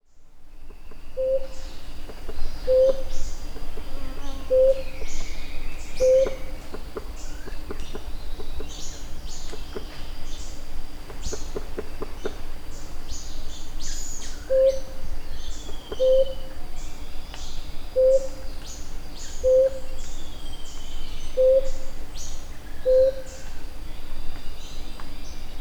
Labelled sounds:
Blue Ground Dove (Claravis pretiosa)
- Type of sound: song
- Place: Pooks Hill Lodge (near Springfield), Cayo District, Belize
- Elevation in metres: 90
- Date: 2023-04-20 06:00